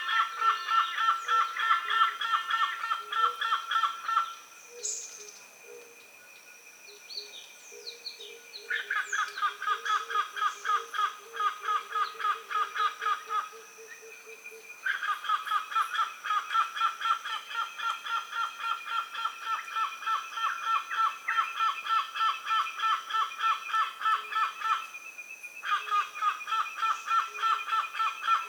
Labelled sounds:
Yellow-casqued Hornbill (Ceratogymna elata)